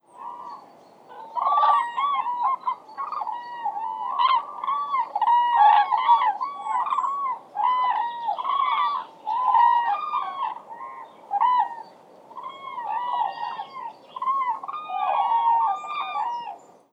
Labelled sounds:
Common Crane (Grus grus)
- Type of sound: flight call
- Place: Baggböle, Umeå, Västerbottens län, Sweden
- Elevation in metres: 10
- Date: 2017-04-23 09:30